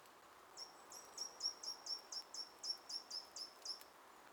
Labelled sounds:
Short-toed Treecreeper (Certhia brachydactyla)
- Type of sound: call
- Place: Saint-Léger-en-Yvelines, Yvelines, Île-de-France, France
- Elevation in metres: 130
- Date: 2021-02-13 08:00